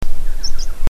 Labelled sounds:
Chucao Tapaculo (Scelorchilus rubecula)
- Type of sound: song
- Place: Ecocamping Ñorquinco, Aluminé Department, Neuquen, Argentina
- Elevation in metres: 1100
- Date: 2013-02-25 07:49
- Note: Original record file deposited in the sound collection of the Argentinean Natural History Museum (Museo Argentino de Ciencias Naturales B Rivadavia)